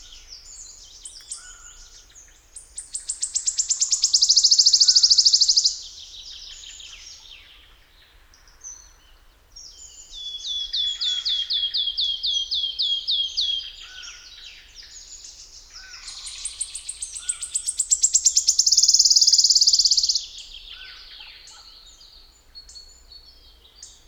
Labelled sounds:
Wood Warbler (Phylloscopus sibilatrix)
- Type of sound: song